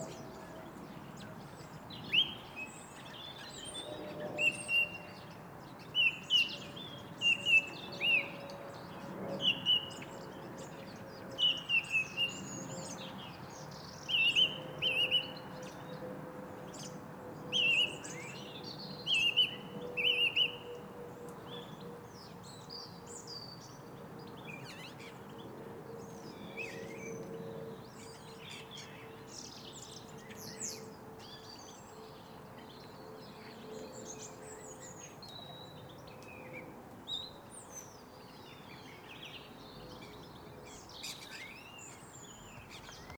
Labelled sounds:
Song Thrush (Turdus philomelos)